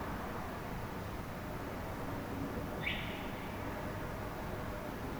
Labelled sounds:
Spotted Crake (Porzana porzana)
- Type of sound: nocturnal flight call
- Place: Valencia city, Comunidad Valenciana, Spain
- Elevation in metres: 10
- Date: 2020-03-13 23:00
- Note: Nocturnal migration call